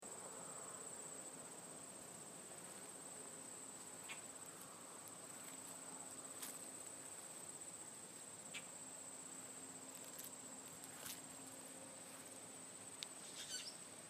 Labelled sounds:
Common Grackle (Quiscalus quiscula)
- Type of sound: call
- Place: Tama (near Burlington), Des Moines, Iowa, United States
- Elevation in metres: 220
- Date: 2015-10-10 15:00